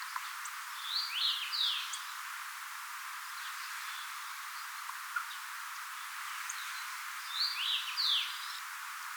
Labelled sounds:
Common Rosefinch (Carpodacus erythrinus)
- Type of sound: song
- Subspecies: grebnitskii
- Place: Rechka Mishiha village at Baikal Ringing Station, Tankhoy, Irkutsk, Russian Federation
- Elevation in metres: 461
- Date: 2018-05-27 07:32